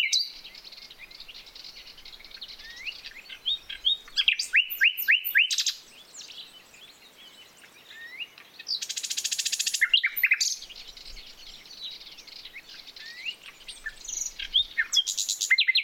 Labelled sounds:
Common Nightingale (Luscinia megarhynchos)
- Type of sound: song